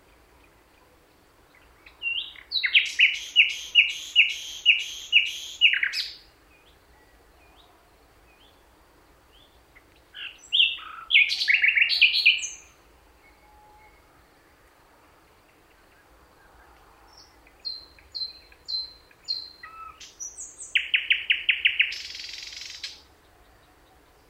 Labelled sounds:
Common Nightingale (Luscinia megarhynchos)
- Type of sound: song